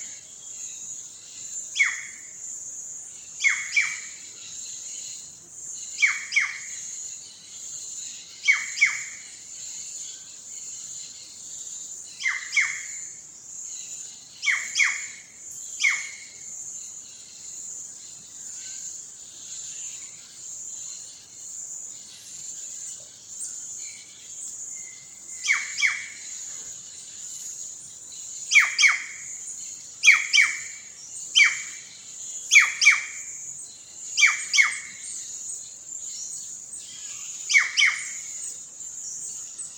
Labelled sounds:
Black-chested Jay (Cyanocorax affinis)
- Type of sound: song